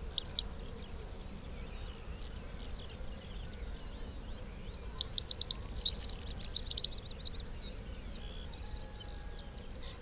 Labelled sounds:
Corn Bunting (Emberiza calandra)